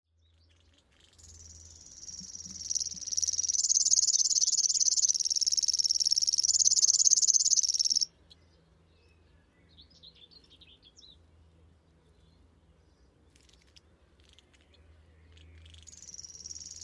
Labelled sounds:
River Warbler (Locustella fluviatilis)
- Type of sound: song
- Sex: male
- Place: Birkerød, Allerød Municipality, Capital Region of Denmark, Denmark
- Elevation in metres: 0
- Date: 2016-06-09 08:30
- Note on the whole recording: Open grassland at nearby lake. The bird singing from a small group of half dead alder bushes Pecuiar variation of RW song more like Grasshopper Warbler